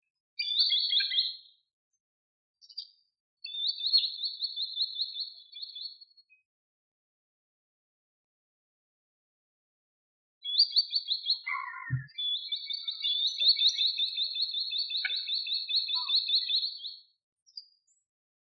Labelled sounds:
Green Sandpiper (Tringa ochropus)
- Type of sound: call
- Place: Bassa de les Olles, Parc Natural del Delta de l'Ebre, Tarragona, Catalonia, Spain
- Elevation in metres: 0
- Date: 2020-03-08 19:00